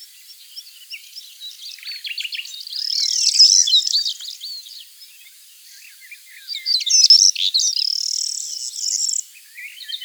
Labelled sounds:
European Stonechat (Saxicola rubicola)
- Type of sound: song